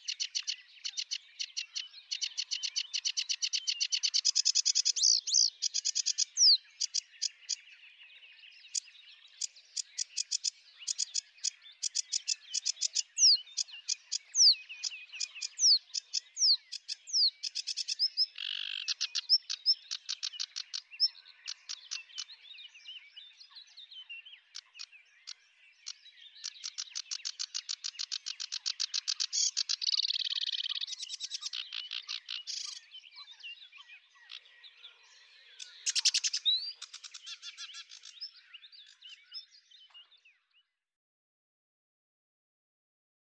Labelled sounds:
Sedge Warbler (Acrocephalus schoenobaenus)
- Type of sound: song